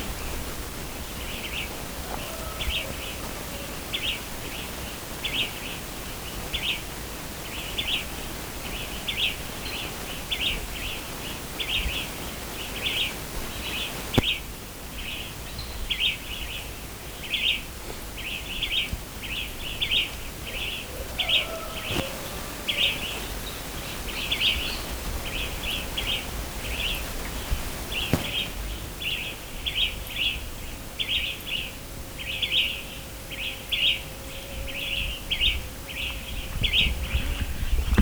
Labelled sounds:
White-crested Elaenia (Elaenia albiceps)
- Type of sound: call
- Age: adult
- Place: Olmue, Marga Marga, Valparaíso, Chile
- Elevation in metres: 440
- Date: 2023-01-04 07:00